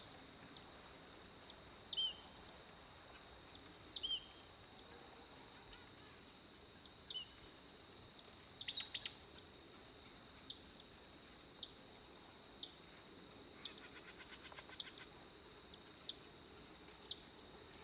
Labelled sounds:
Eastern Phoebe (Sayornis phoebe)